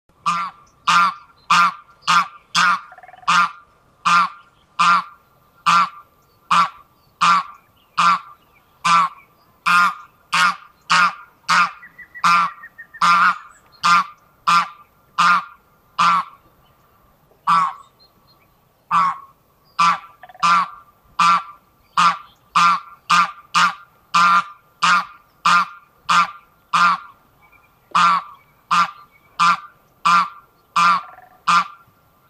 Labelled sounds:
Greylag Goose (Anser anser)
- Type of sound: alarm call
- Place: Oder-Spree (near Storkow (Mark)), Brandenburg, Germany
- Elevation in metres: 40
- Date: 2018-03-21 06:22